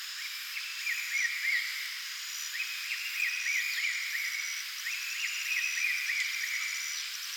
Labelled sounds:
Barred Long-tailed Cuckoo (Cercococcyx montanus)
- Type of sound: song
- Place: Vikongwa camp and general area, Ndundulu, Udzungwa Mts, Tanzania
- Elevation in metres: 1410
- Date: 2018-11-02 09:34